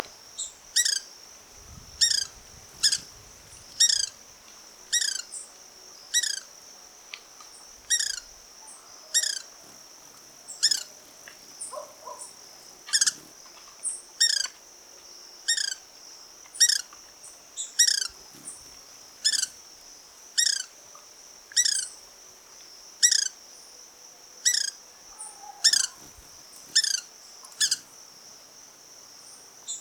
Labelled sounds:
Brazilian Ruby (Clytolaema rubricauda)
- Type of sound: call, flight call
- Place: Santo André, Santo André, São Paulo, Brazil
- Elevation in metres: 900
- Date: 2019-05-04 12:00